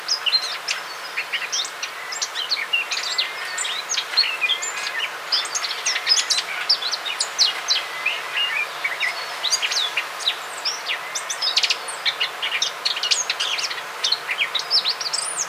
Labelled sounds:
Eurasian Blackcap (Sylvia atricapilla)
- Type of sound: subsong
- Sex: male
- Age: adult
- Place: Montpellier, Hérault, Occitanie, France
- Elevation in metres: 40
- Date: 2024-02-18 17:31